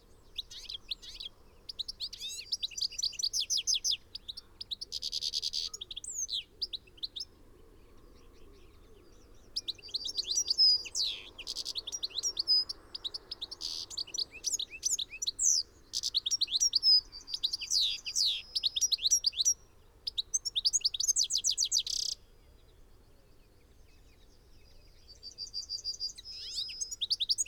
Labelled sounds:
European Goldfinch (Carduelis carduelis)